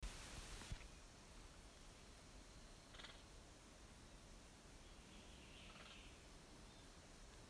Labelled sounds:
Western Parotia (Parotia sefilata)
- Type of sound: call
- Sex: male
- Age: adult
- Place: Menyambouw, Pegunungan Arfak, Papua Barat, Indonesia
- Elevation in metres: 1700
- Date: 2018-11-18 06:23
- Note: Recording not modified. Tropical rainforest. Calls on 0:02 and 0:05 from the ground. Proper display at 06:58 am, after mating with a female who didn't need a display